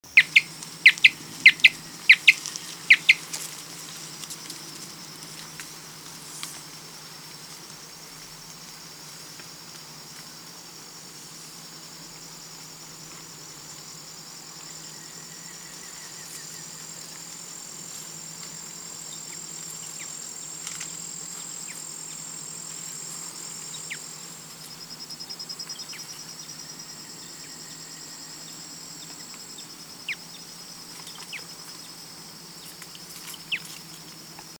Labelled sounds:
Marsh Antwren (Formicivora acutirostris)
- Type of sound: call, song
- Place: Baía de Guaratuba. Rio São João, Brazil
- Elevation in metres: 0
- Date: 2002-08-28 10:28
- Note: river bank with forest and reed beds - pair, after playback of pre-recorded tape